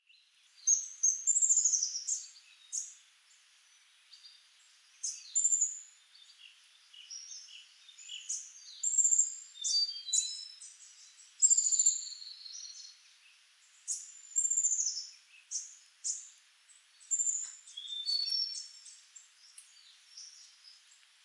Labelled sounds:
Black-throated Sunbird (Aethopyga saturata)
- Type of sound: song
- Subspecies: petersi
- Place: Nam Kat Yorla Pa (waterfall road), Oudomxay, Laos
- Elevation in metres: 800
- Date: 2021-03-07 07:30